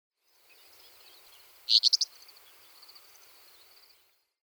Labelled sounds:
Eastern Meadowlark (Sturnella magna)
- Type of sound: call
- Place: Kennebunk Plains Preserve, York County, Maine, United States
- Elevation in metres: 40
- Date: 2012-06-09 05:46